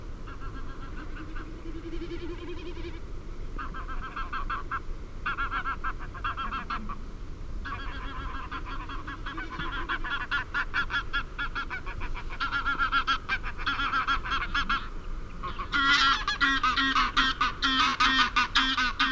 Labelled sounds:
Greylag Goose (Anser anser)
- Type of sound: call, flight call, wing beats
- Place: Tobermory, Argyll and Bute, Scotland, United Kingdom
- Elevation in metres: 0
- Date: 2009-04-25